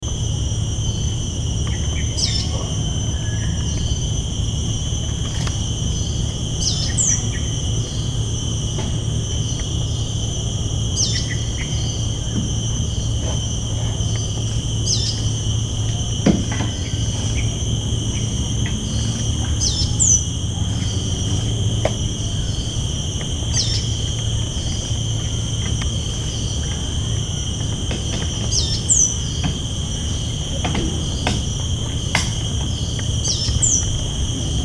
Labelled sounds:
Copper-throated Sunbird (Leptocoma calcostetha)
- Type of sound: call
- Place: Mangrove boardwalk, Sungei Buloh Wetland Reserve, Singapore
- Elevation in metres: 10
- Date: 2021-04-11 11:00